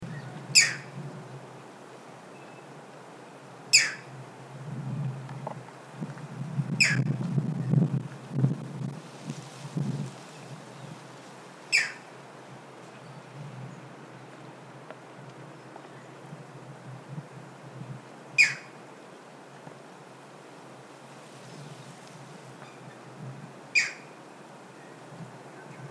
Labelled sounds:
Green Heron (Butorides virescens)
- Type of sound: call
- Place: Cabo Rojo WR Visitor Center, Puerto Rico
- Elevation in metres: 10
- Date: 2014-03-08 12:48
- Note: Noise below 100 Hz filtered. Unseen bird calling within thicket by creek near trail. Habitat is dry lowland tropical forest